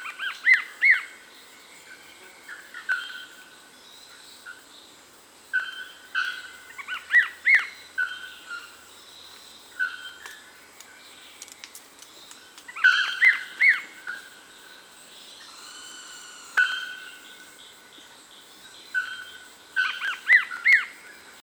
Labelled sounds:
Greyish Mourner (Rhytipterna simplex)